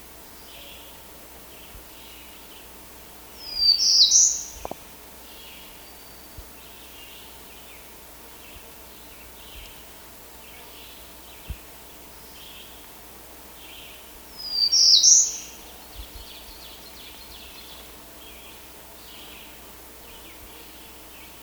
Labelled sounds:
Black-throated Blue Warbler (Setophaga caerulescens)
- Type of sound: song